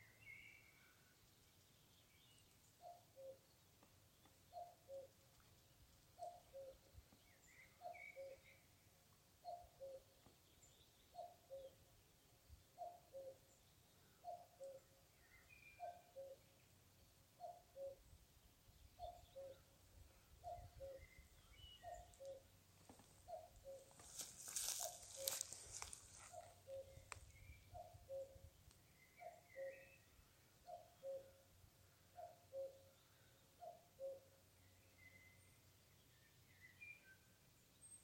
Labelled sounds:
Common Cuckoo (Cuculus canorus)
- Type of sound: song